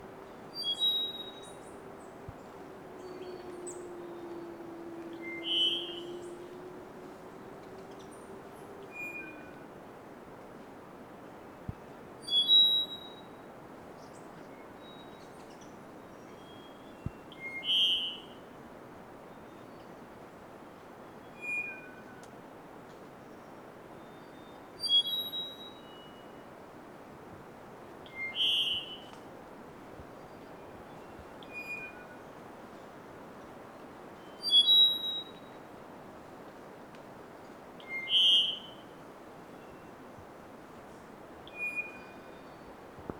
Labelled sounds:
Black-faced Solitaire (Myadestes melanops)
- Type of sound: song
- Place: Monteverde, Puntarenas, Costa Rica
- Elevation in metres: 1500
- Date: 2014-01-31 07:30